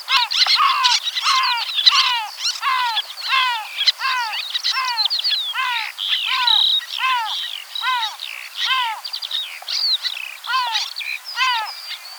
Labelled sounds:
Yellow-legged Gull (Larus michahellis)
- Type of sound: alarm call, flight call
- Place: Saintes-Maries-de-la-Mer, Bouches-du-Rhône, Provence-Alpes-Côte d'Azur, France
- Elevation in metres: 0
- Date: 2017-05-26 20:00